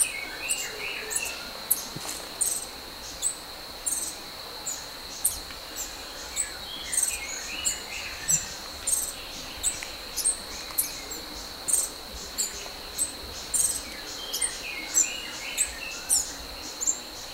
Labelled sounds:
African Dusky Flycatcher (Muscicapa adusta)
- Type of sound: song